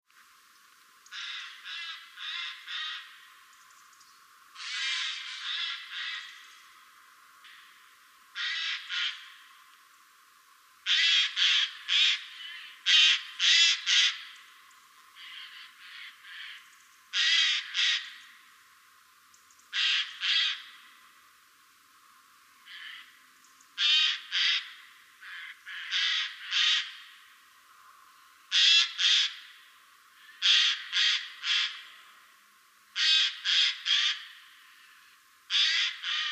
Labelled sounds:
Eurasian Jay (Garrulus glandarius)
- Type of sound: call
- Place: Dyängsmossen, Tibro, Västergötland, Sweden
- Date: 2008-07-30